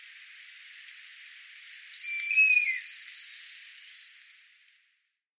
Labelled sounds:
Scaled Fruiteater (Ampelioides tschudii)
- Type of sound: song
- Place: Mindo, Pichincha, Ecuador
- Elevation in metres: 1200
- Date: 2015-02-01 16:00